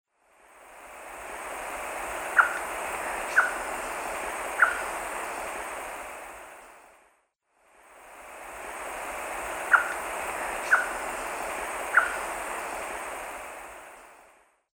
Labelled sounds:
White-tailed Trogon (Trogon chionurus)
- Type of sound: call
- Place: Esmeraldas: Playa de Oro, foothill zone ca. 7 km E of village, Río Santiago, Ecuador
- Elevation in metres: 130
- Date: 1997-02-23